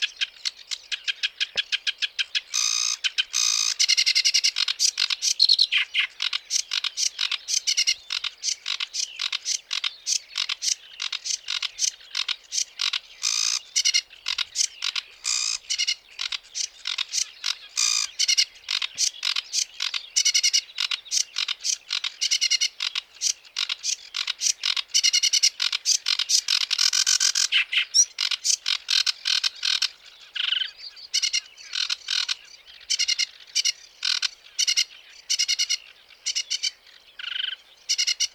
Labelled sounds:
Sedge Warbler (Acrocephalus schoenobaenus)
- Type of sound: song